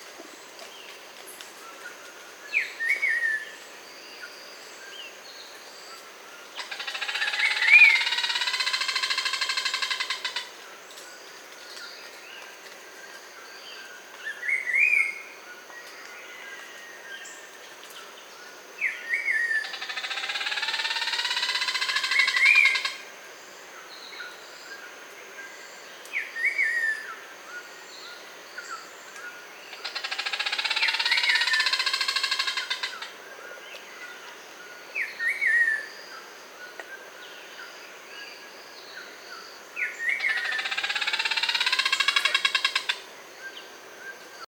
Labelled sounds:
Peruvian Recurvebill (Syndactyla ucayalae)
- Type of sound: song